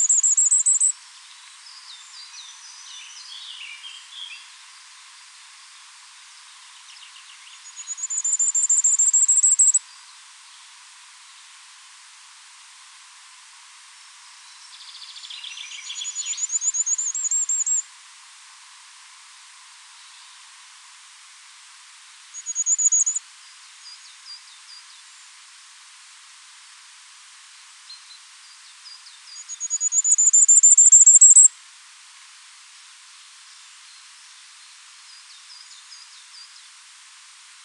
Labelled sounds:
Common Firecrest (Regulus ignicapilla)
- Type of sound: song